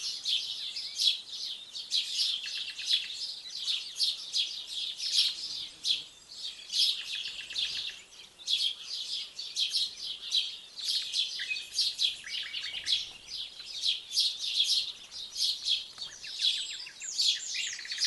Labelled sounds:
House Sparrow (Passer domesticus)